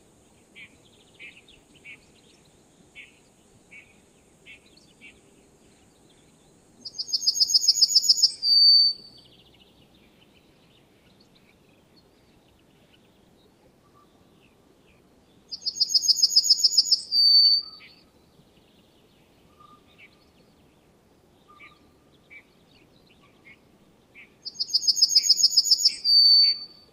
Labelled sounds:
Yellowhammer (Emberiza citrinella)
- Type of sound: song